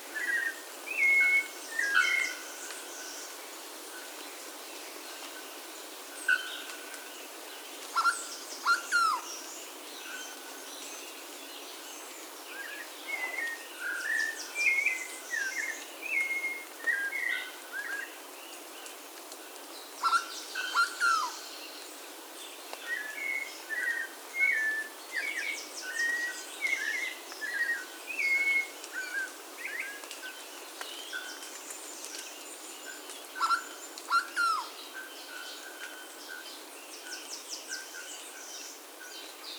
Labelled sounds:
White-necked Thrush (Turdus albicollis)
- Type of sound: song